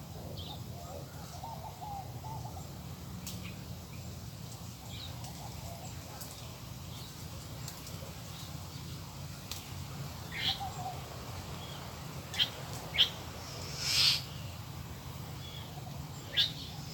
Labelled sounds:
Shining Flycatcher (Myiagra alecto)
- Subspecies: melvillensis
- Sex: female
- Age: adult
- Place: Lee Point, Darwin Municipality, Northern Territory, Australia
- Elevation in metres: 10
- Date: 2021-08-16 08:26
- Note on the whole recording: vocalisations made while foraging